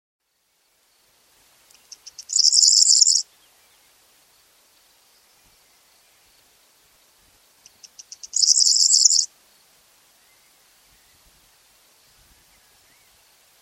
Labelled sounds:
Corn Bunting (Emberiza calandra)
- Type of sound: song
- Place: Rekata, Dyulevo, Pazardzhik Province, Bulgaria
- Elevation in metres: 420
- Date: 2017-04-24 18:29